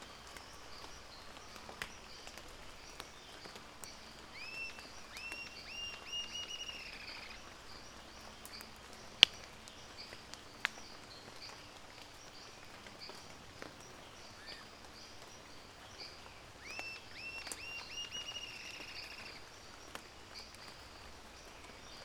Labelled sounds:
Bluish-fronted Jacamar (Galbula cyanescens)
- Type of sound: song
- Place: CICRA, PE, Peru
- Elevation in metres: 350
- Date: 2007-12-10
- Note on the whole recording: Habitat: Riverside. Weather: Raining. Perch height: 2m. Distance to observer: 5m. Id-ed by: Sight. Sex of main vocalizer: ?. Number vocalizing: 1